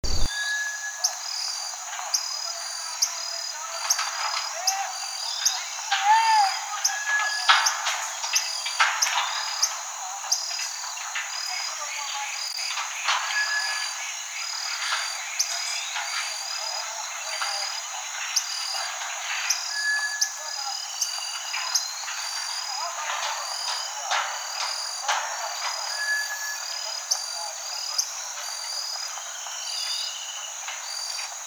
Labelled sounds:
Yellow-browed Tody-Flycatcher (Todirostrum chrysocrotaphum)
- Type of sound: call
- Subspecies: illigeri
- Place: Novo Repartimento, Pará, Brazil
- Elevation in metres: 220
- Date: 2017-07-18 08:30